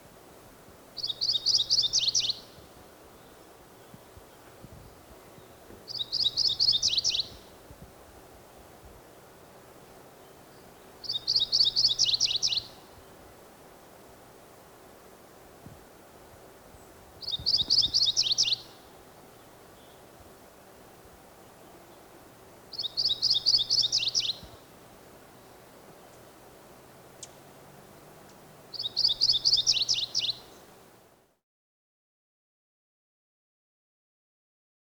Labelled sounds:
MacGillivray's Warbler (Geothlypis tolmiei)
- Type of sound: song